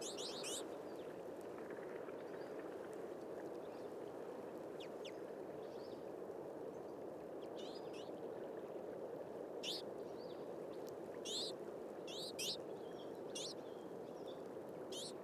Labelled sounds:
Twite (Linaria flavirostris)